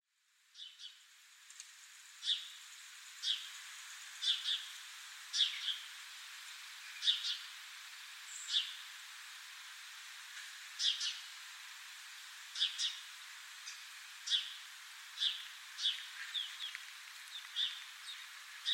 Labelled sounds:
House Sparrow (Passer domesticus)
- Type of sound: call
- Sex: male
- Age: adult
- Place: Brederolaan, Eindhoven, Noord-Brabant, Netherlands
- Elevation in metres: 20
- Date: 2023-02-02 15:10